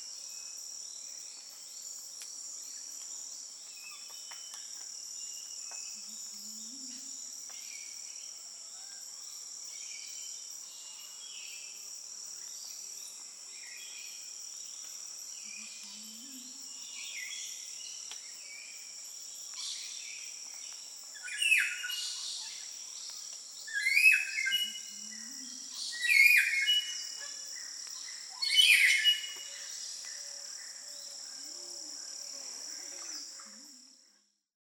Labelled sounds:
Black-capped Lory (Lorius lory)
- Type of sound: call